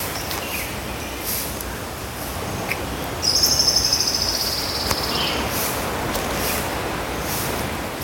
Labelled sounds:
Violet Cuckoo (Chrysococcyx xanthorhynchus)
- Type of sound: song
- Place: South Andaman, Andaman and Nicobar Islands, India
- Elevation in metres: 10
- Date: 2019-08-14 10:30